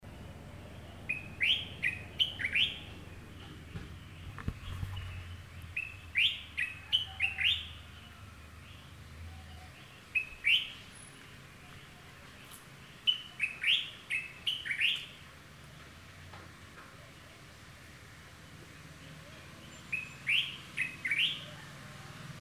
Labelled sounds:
Common Bulbul (Pycnonotus barbatus)
- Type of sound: song
- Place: Banfora, Comoe, Cascades, Burkina Faso
- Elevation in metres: 300
- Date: 2011-03-12 08:00